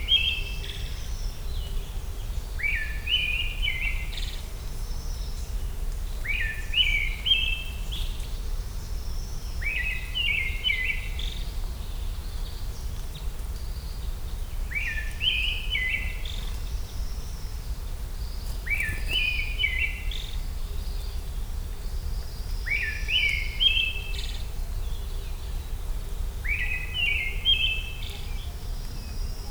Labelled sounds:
Pale Thrush (Turdus pallidus)
- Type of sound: song